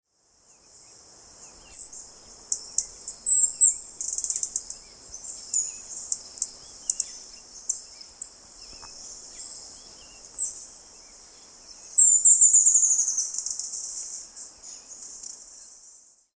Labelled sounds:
Rufous-tailed Hummingbird (Amazilia tzacatl)
- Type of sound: call, chase calls
- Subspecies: jucunda
- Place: Santo Domingo: 'Tinalandia', Ecuador
- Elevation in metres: 850